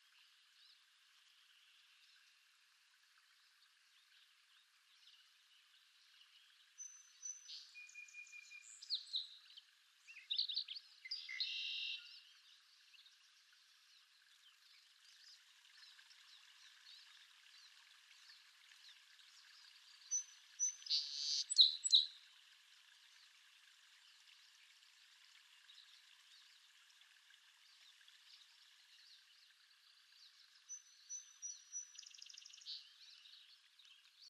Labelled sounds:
Song Sparrow (Melospiza melodia)
- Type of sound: song